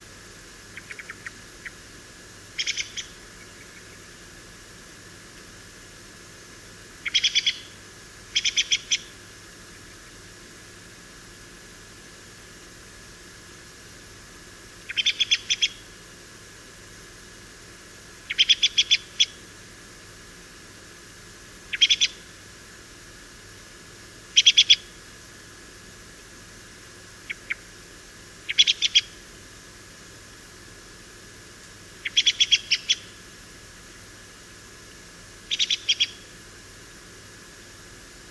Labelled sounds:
Fieldfare (Turdus pilaris)
- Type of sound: call
- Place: Straumsbukta SNI, Norway
- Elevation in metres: 10
- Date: 2013-09-29 04:30
- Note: All night recording H6 Telinga PIP Stereo